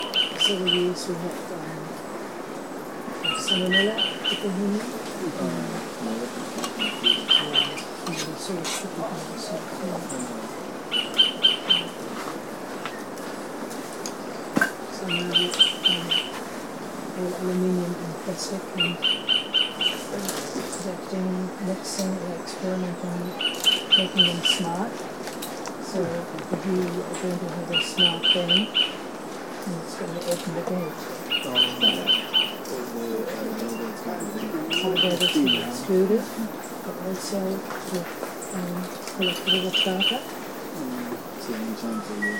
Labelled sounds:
Sacred Kingfisher (Todiramphus sanctus)
- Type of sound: call
- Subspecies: vagans
- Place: Tiritiri Matangi Island, New Zealand
- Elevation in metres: 60
- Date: 2018-11-28 14:15